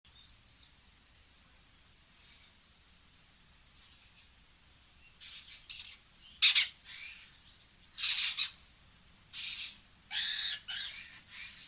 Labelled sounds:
Lesser Kestrel (Falco naumanni)
- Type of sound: call, flight call
- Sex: female, male
- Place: la lantejuela, sevilla, andalucía, Spain
- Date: 2016-03-17
- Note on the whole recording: parte 7 de 15. Grabación realizada en una sala de un cortijo semiderrumbado en la que al menos se están disputando 4 huecos donde criar. En este momento las parejas se acaban de formar y se están haciendo con los sitios de nidificación, por lo cual hay frecuentes peleas. También se escuchan ceremonias de cortejo y cópulas. Una pareja de abubillas también ronda la zona, y algunas grajillas, éstas últimas desacostumbradamente silentes. La zona de la Lantejuela cuenta con bastantes cortijos en ruinas rodeados de olivar de secano y trigales que son un importante reducto para estos falcónidos